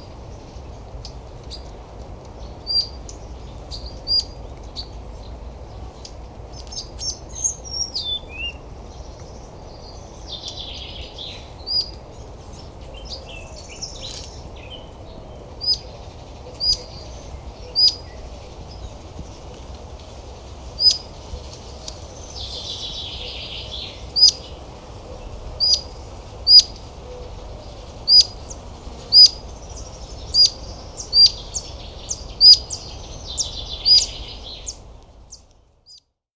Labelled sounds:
Collared Flycatcher (Ficedula albicollis)
- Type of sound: call